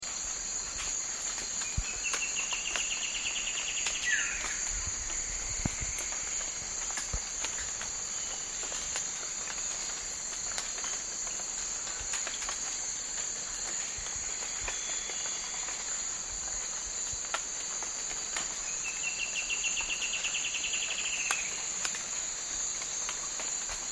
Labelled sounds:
Pygmy Antwren (Myrmotherula brachyura)
- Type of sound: song
- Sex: male
- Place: Musacarucha, Loreto, Peru
- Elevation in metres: 150
- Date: 2013-06-04
- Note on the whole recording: in riparian forest